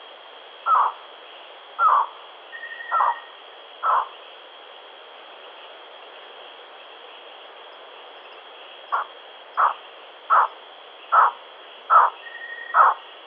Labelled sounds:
Cebu Hawk-Owl (Ninox rumseyi)
- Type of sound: call